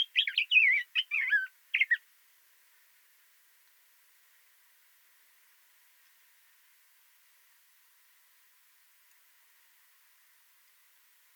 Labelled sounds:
LeConte's Thrasher (Toxostoma lecontei)
- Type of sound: song